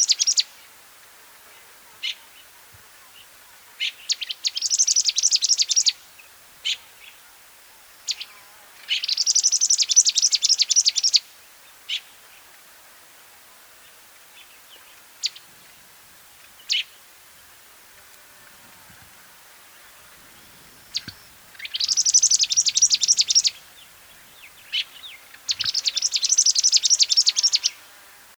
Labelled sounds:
Tiny Cisticola (Cisticola nana)
- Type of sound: song